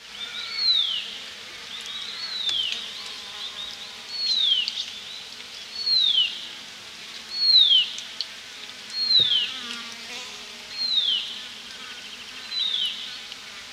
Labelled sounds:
Horsfield's Bronze Cuckoo (Chrysococcyx basalis)
- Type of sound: song
- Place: Wyperfeld National Park (near Yaapeet), Victoria, Australia
- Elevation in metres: 80
- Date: 2014-10-11 07:00